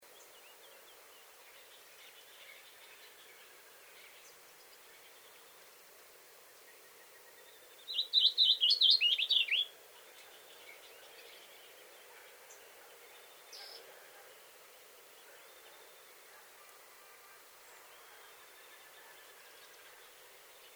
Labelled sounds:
Masked Yellowthroat (Geothlypis aequinoctialis)
- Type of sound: song
- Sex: male
- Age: adult
- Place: Rio João Mendes, Niterói, Rio de Janeiro, Brazil
- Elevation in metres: 0
- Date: 2020-07-24 07:40